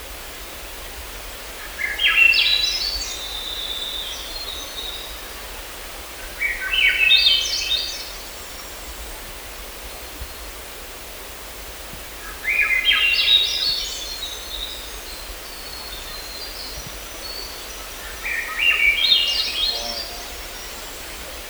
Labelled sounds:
Swainson's Thrush (Catharus ustulatus)
- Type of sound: song
- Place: Forkston Township (near Noxen), Wyoming County, Pennsylvania, United States
- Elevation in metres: 650
- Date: 2020-07-07 11:30